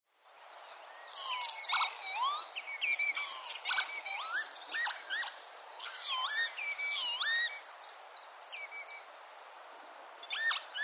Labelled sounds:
Northern Lapwing (Vanellus vanellus)
- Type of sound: call, song
- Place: Kikkervalleien, Meijendel, Wassenaar, ZH, Netherlands
- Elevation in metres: 2
- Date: 2012-04-03 09:40
- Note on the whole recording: Display flights by three males and calls by female(s). [52.153, 4.348]